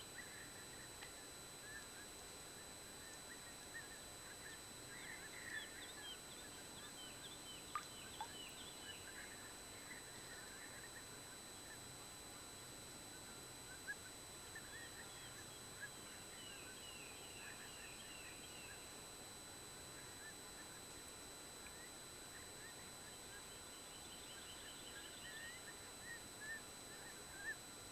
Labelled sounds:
Eurasian Curlew (Numenius arquata)